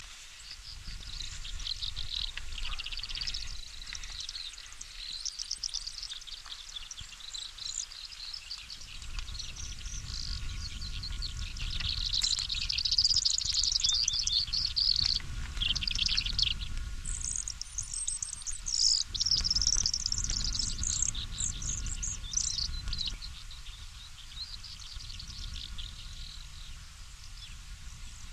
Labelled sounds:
Brewer's Sparrow (Spizella breweri)
- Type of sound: call, song
- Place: Sulphur springs valley, AZ, United States
- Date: 2007-02-18 11:00
- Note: ID certainty 100%. (Archiv. tape 500 side A track 355 seq. A)